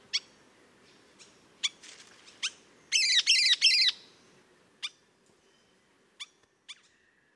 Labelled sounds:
Sultan Tit (Melanochlora sultanea)
- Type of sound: call
- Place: Kaeng Krachan National Park, Ban Krang, KM 15-18, Phetchaburi, Thailand
- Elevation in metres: 320
- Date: 2015-02-01 13:30